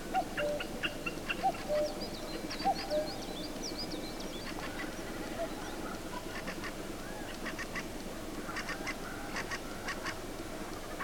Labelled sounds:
Common Snipe (Gallinago gallinago)